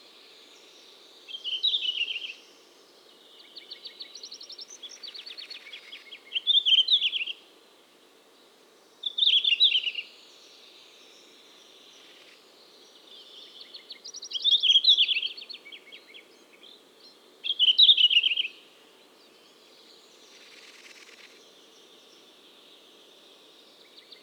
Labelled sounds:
Red-flanked Bluetail (Tarsiger cyanurus)
- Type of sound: song